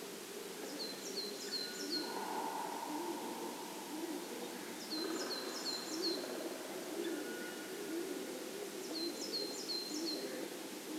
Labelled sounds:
Stock Dove (Columba oenas)